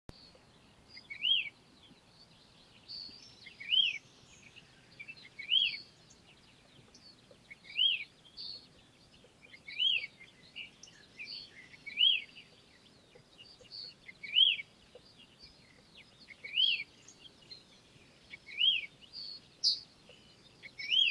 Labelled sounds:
Woodlark (Lullula arborea)
- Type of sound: call
- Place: Oder-Spree (near Storkow (Mark)), Brandenburg, Germany
- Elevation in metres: 40
- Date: 2015-06-10 05:05